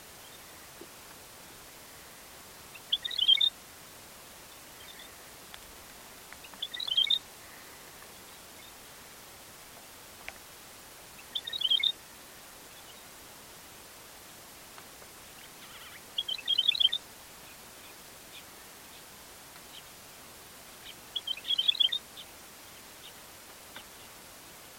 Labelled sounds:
Large-billed Lark (Galerida magnirostris)
- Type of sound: call